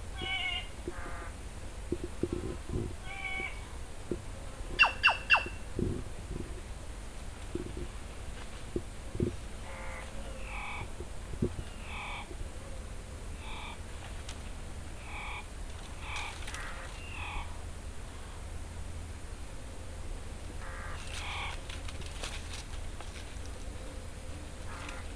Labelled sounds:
Plush-crested Jay (Cyanocorax chrysops)
- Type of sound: call